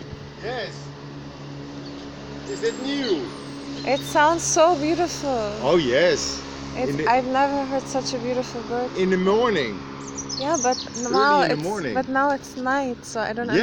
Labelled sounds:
European Robin (Erithacus rubecula)